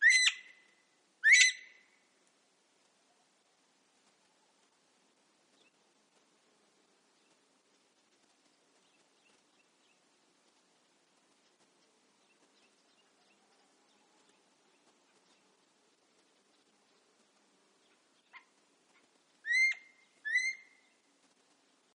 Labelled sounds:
Canada Jay (Perisoreus canadensis)
- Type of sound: call